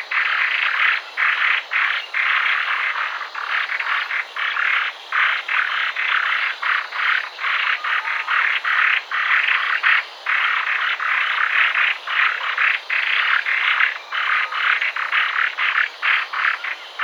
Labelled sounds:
Chestnut-crowned Laughingthrush (Trochalopteron erythrocephalum)
- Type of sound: call